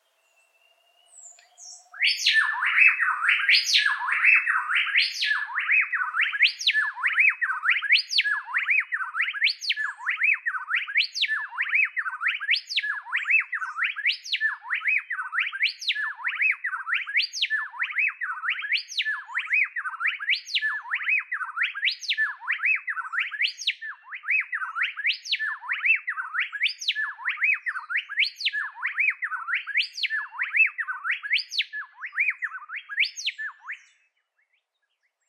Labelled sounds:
Plain-tailed Wren (Pheugopedius euophrys)
- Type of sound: duet
- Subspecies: euophrys
- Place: Calacali (near Quito), Metropolitan District of Quito, Pichincha, Ecuador
- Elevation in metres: 3000
- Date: 2016-01-26 08:00